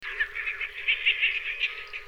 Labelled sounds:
Brown-headed Gull (Chroicocephalus brunnicephalus)
- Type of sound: call
- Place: Morjim Beach, North Goa, Goa, India
- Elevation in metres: 0
- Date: 2014-11-30 08:30
- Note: Flock of 200+ individuals resting on sand bar near river mouth